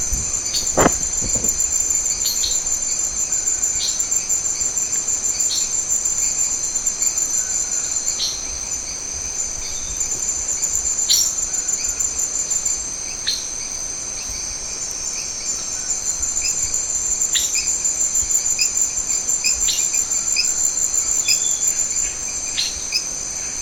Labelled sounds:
Plain-brown Woodcreeper (Dendrocincla fuliginosa)
- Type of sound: call
- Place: Ducke Reserve, Manaus, Amazonas, Brazil
- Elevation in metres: 70
- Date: 2016-09-25 17:00